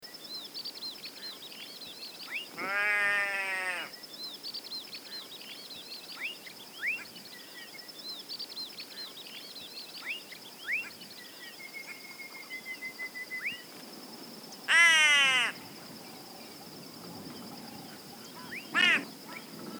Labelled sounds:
White-bellied Go-away-bird (Crinifer leucogaster)
- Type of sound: call
- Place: Road past Engikaret, Monduli, Arusha Region, Tanzania
- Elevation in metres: 1400
- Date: 2017-11-13 08:08